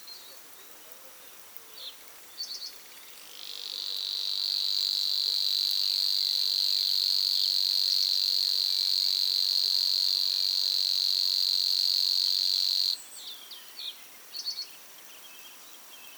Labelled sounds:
Savi's Warbler (Locustella luscinioides)